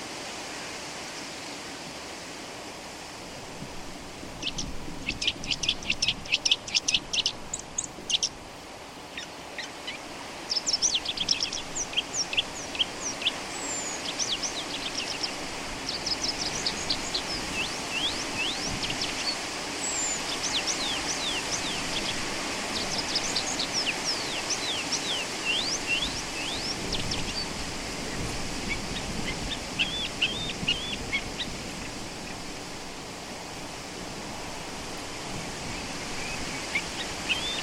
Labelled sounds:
Red-backed Shrike (Lanius collurio)